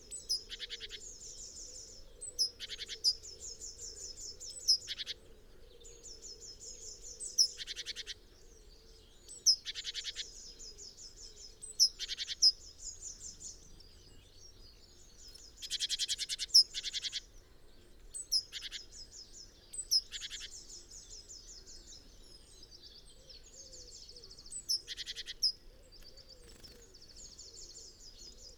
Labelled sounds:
Great Tit (Parus major)
- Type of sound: call